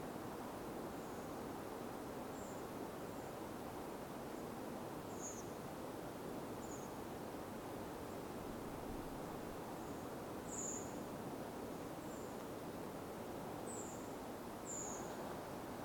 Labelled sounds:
Redwing (Turdus iliacus)
- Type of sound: call, flight call, nocturnal flight call
- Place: Filey, North Yorkshire, United Kingdom
- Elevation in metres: 50
- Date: 2021-10-13 02:40